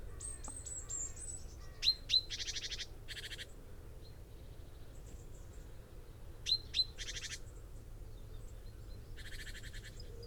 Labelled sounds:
Great Tit (Parus major)
- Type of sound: call